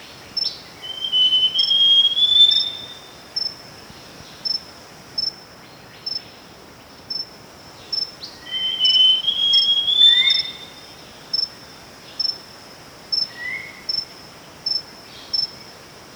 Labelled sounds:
Scaly-crowned Babbler (Malacopteron cinereum)
- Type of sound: song